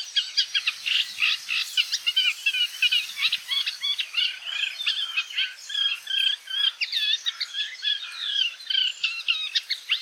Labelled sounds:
Eurasian Reed Warbler (Acrocephalus scirpaceus)
- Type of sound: song